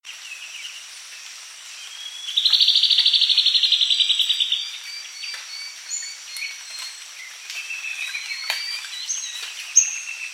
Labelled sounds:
Guianan Woodcreeper (Lepidocolaptes albolineatus)
- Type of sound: song
- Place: Roura, Crique Saint-Georges, French Guiana
- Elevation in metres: 10
- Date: 2018-06-03 09:30